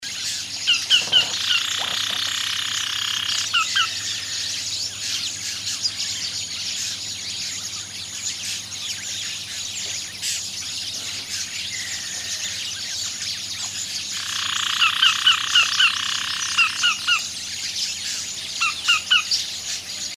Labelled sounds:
Red-and-white Spinetail (Certhiaxis mustelinus)
- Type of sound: call, song
- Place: Ilha Marchantaria, south of Manaus, Brazil
- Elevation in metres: 20
- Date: 2001-06-30 10:26
- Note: Downstream end of river island. Flooded bushes and cecropias